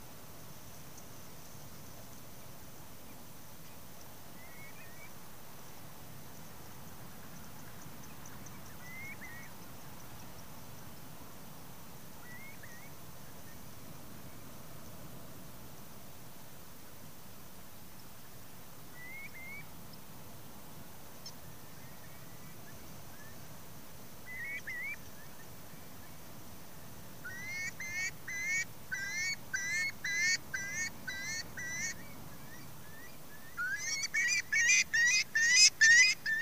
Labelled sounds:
Eurasian Curlew (Numenius arquata)
- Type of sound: nocturnal flight call
- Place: Tacumshin Lake (East End), County Wexford, Ireland
- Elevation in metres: 0
- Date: 2022-04-16 03:30